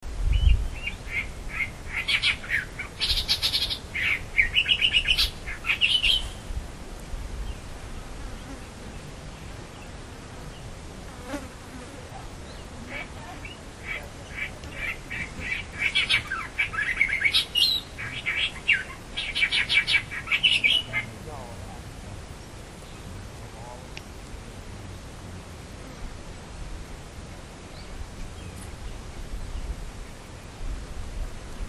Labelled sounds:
Saipan Reed Warbler (Acrocephalus hiwae)
- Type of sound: song
- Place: Alamagan, Micronesia
- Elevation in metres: 90
- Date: 2010-05-21 09:30